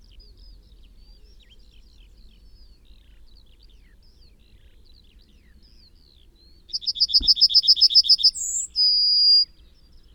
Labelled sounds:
Yellowhammer (Emberiza citrinella)
- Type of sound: song